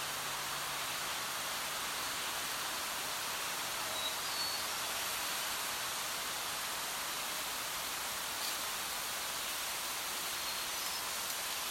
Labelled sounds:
Hermit Thrush (Catharus guttatus)
- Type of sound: song